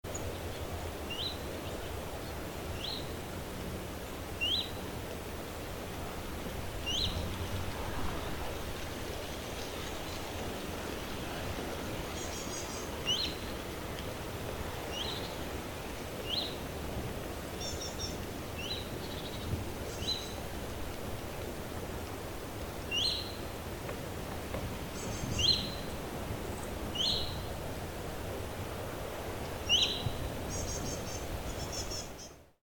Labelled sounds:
Caspian Tern (Hydroprogne caspia)
- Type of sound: begging call, flight call
- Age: juvenile
- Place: Helsinki, Santahamina, Finland
- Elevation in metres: 10
- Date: 2023-07-19 09:20
- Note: there are tits in the background